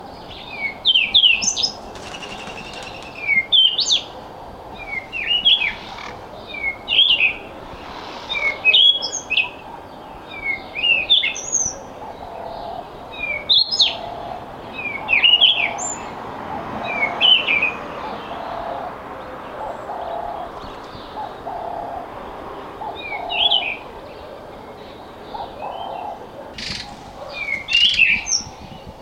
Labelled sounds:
Cape Robin-Chat (Cossypha caffra)
- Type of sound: song
- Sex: male
- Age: adult
- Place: Fleurdal, Bloemfontein, Free State, South Africa
- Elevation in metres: 1400
- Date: 2021-06-18 10:30